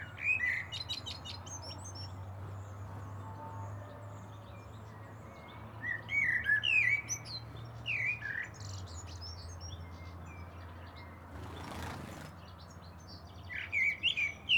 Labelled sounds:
Common Blackbird (Turdus merula)
- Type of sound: song